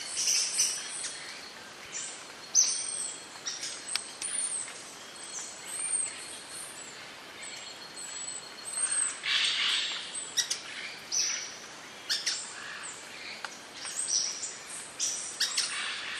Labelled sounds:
Ornate Flycatcher (Myiotriccus ornatus)
- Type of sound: call